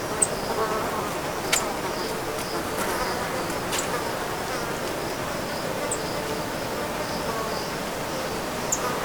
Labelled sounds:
Red-faced Crimsonwing (Cryptospiza reichenovii)
- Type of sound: call
- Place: Rock wall, Chita Forest, southern Udzungwa Scarp (btw Funo and Suni camps), Tanzania
- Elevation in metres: 1348
- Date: 2019-07-22 13:58